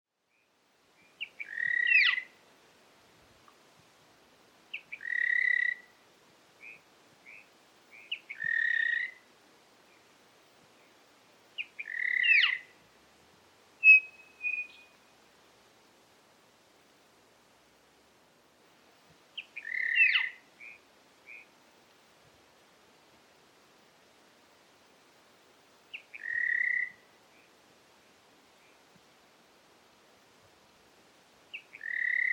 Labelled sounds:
Brubru (Nilaus afer)
- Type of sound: duet, song
- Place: Lake Panic, near Skukuza, Kruger National Park, Ehlanzeni District Municipality, Mpumalanga, South Africa
- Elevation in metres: 280
- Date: 1991-08-29 07:00